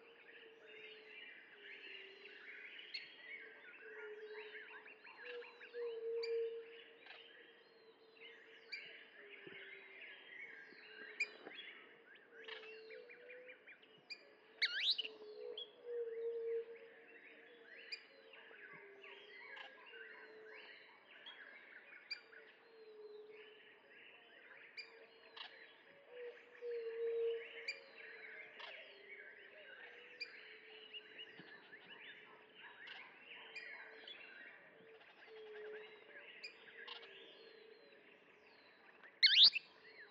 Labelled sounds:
White-tipped Dove (Leptotila verreauxi)
- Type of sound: song